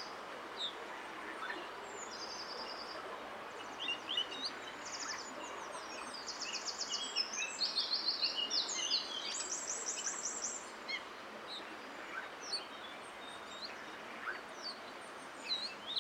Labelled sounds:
Common Starling (Sturnus vulgaris)